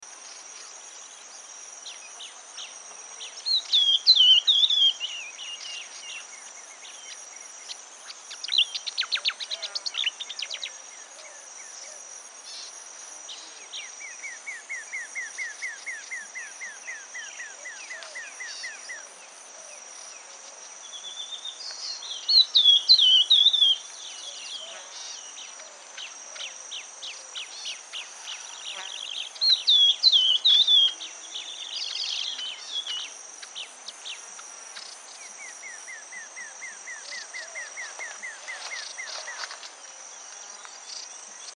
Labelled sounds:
Jerdon's Babbler (Chrysomma altirostre)
- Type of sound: song
- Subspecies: griseigulare
- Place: Dibru Saikhowa National Park, Assam, India
- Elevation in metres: 120
- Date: 2013-04-16 15:59